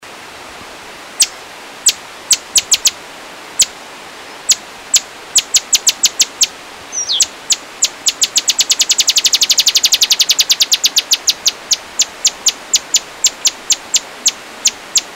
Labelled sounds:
Scaly-breasted Cupwing (Pnoepyga albiventer)
- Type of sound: alarm call, call
- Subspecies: albiventer
- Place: Wangdue Valley, Bhutan
- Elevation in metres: 1800
- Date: 2012-11-08 09:00
- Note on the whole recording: Calling from a small stone on a skree slope with water flowing and thick bushes. After playback of XC115627 it moved into cover and gave this call as it moved about the heavy brush